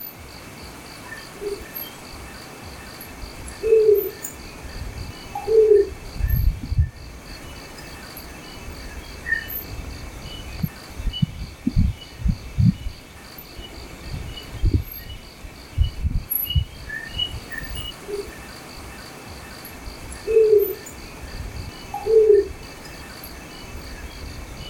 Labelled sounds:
Brown Wood Owl (Strix leptogrammica)
- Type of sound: song
- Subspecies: vaga
- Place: Kinabalu Park Entrance, Sabah, Malaysia
- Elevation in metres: 1600
- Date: 2022-08-28 04:30